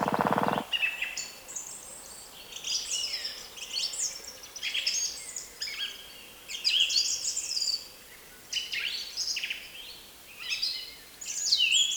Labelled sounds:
Eurasian Three-toed Woodpecker (Picoides tridactylus)
- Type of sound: drumming